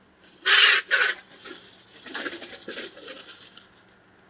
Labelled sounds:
Hooded Crow (Corvus cornix)
- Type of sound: subsong, juvenile grunt
- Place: Berlin-Kreuzberg, Germany
- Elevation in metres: 40
- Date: 2022-08-11 09:20